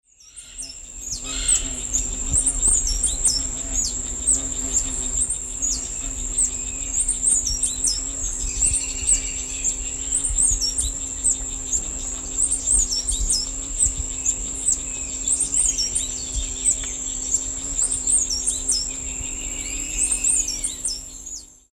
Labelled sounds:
Stripe-throated Hermit (Phaethornis striigularis)
- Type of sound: song
- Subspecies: subrufescens
- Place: Esmeraldas: San Miguel, Río Cayapas, Ecuador
- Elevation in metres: 70